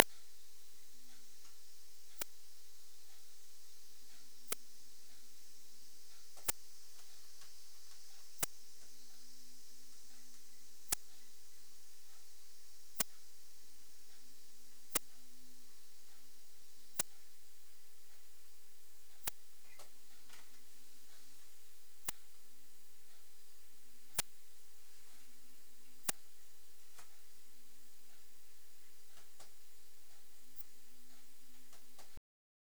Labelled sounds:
Sicilian Speckled Bush-cricket (Leptophyes sicula)
- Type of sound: ? calling song
- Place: Sizilia, 1-31 viii 2015, coll. Bruno Massa, location:, Italy
- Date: 2015-08-22 18:58